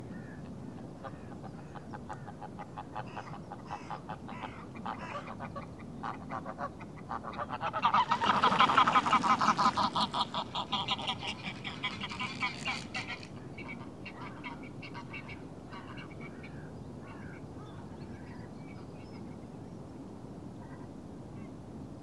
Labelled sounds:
Greylag Goose (Anser anser)
- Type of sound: nocturnal flight call
- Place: Coddstown, Wexford, County Wexford, Ireland
- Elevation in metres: 0
- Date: 2022-03-26 02:00